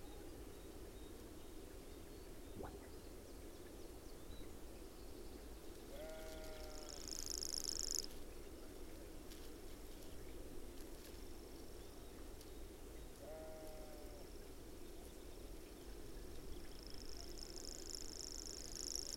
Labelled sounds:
Common Grasshopper Warbler (Locustella naevia)
- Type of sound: song